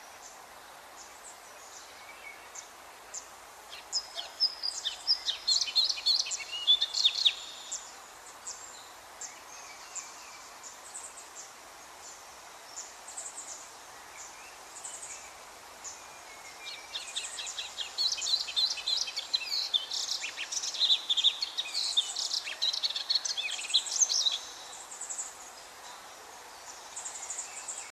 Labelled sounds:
Melodious Warbler (Hippolais polyglotta)